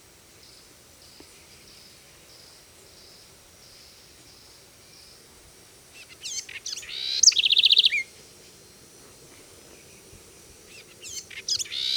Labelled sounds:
House Wren (Troglodytes aedon)